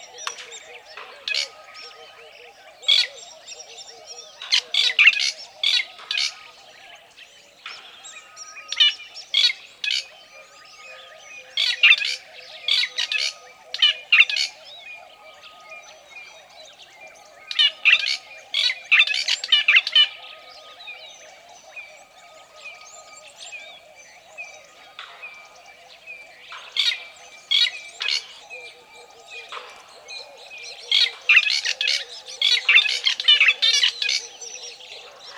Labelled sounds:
Glossy-backed Drongo (Dicrurus divaricatus)
- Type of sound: song